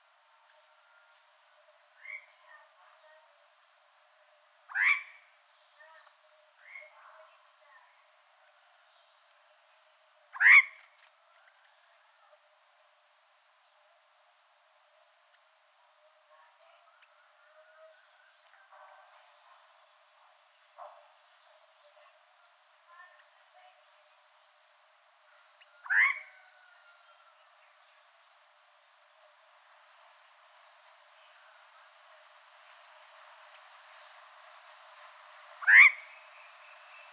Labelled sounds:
Black-hooded Oriole (Oriolus xanthornus)